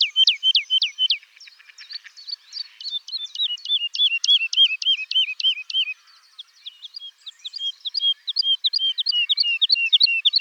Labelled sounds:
Woodlark (Lullula arborea)
- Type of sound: song